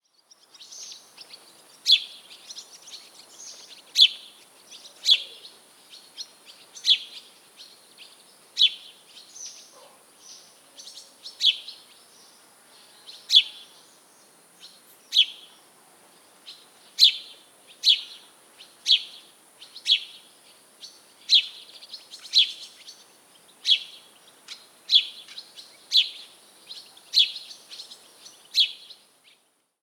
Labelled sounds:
House Sparrow (Passer domesticus)
- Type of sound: call
- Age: juvenile
- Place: Gmina Narewka (near Siemianówka), Powiat hajnowski, Podlaskie, Poland
- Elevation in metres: 150
- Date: 2021-07-18 19:40